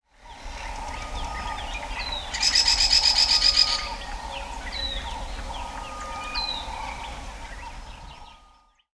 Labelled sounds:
Cardinal Woodpecker (Dendropicos fuscescens)
- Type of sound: song
- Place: Kafue National Park, Zambia
- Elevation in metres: 1100
- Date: 2023-08-24 08:00